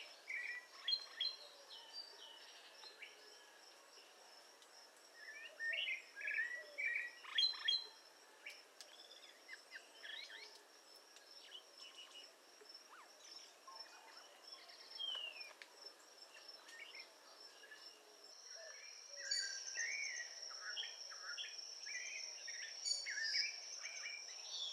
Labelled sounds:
Rufous-backed Thrush (Turdus rufopalliatus)
- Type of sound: song